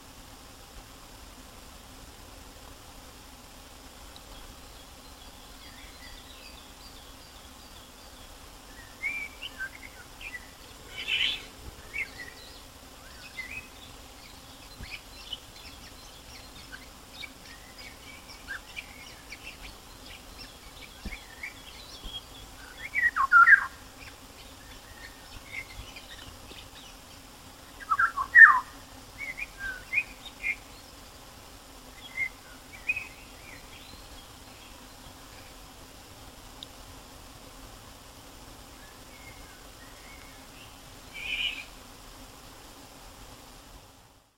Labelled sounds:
Eurasian Golden Oriole (Oriolus oriolus)
- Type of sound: song